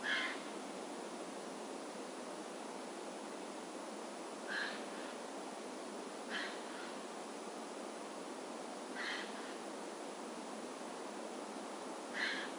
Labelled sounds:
Eurasian Jay (Garrulus glandarius)
- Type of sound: alarm call